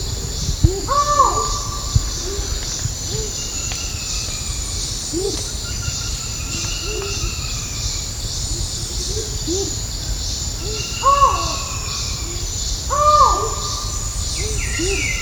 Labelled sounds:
Collared Forest Falcon (Micrastur semitorquatus)
- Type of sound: dawn song